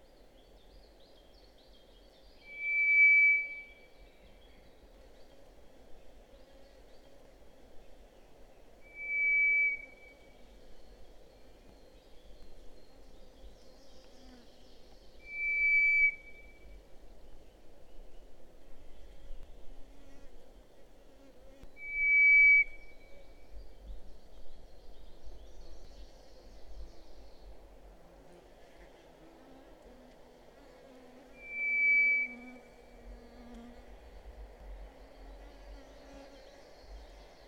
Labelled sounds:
White's Thrush (Zoothera aurea)
- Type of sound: song